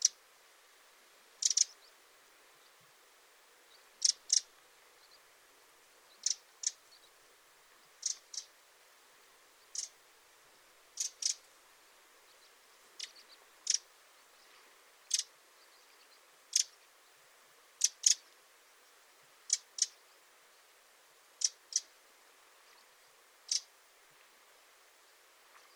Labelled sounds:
Eurasian Wren (Troglodytes troglodytes)
- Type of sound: call